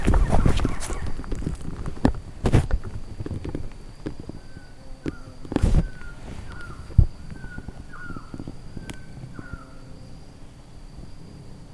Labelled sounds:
White-tipped Quetzal (Pharomachrus fulgidus)
- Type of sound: song
- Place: San Lorenzo ridge, sierra Nevada de Santa Marta, Santa Marta, Magdalena, Colombia
- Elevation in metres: 1900
- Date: 2017-01-09 16:30
- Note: One individual was heard on forest interior on premontane forest on San Lorenzo ridge. Recording distance was 8 meters